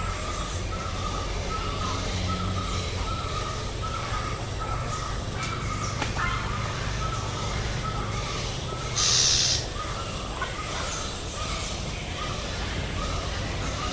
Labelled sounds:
Blyth's Reed Warbler (Acrocephalus dumetorum)
- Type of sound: alarm call